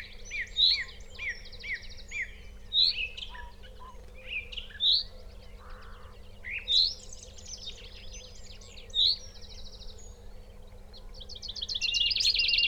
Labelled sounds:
Song Thrush (Turdus philomelos)
- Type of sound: song